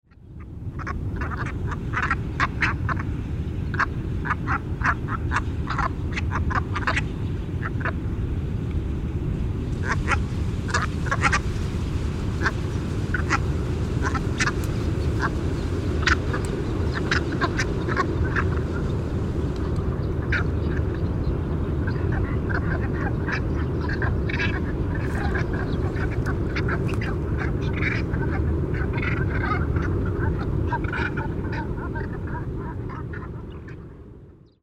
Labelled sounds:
Brant Goose (Branta bernicla)
- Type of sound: flight call
- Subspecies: bernicla
- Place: Hønespidsen, Sønderho, Fanø, Denmark
- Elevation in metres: 0
- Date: 2020-10-30 11:30